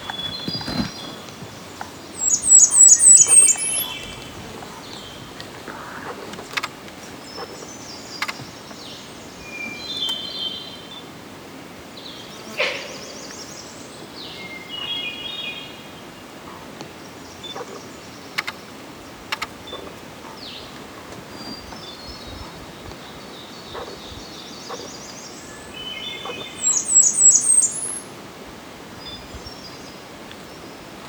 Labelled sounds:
Blackburnian Warbler (Setophaga fusca)
- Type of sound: song